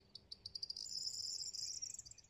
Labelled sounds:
Corn Bunting (Emberiza calandra)
- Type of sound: song
- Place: Beravci, Općina Velika Kopanica, Brodsko-posavska županija, Croatia
- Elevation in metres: 5
- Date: 2021-06-19 05:20